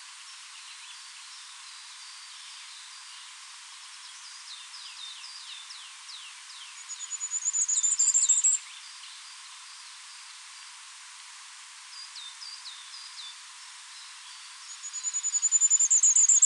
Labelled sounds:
Common Firecrest (Regulus ignicapilla)
- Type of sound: song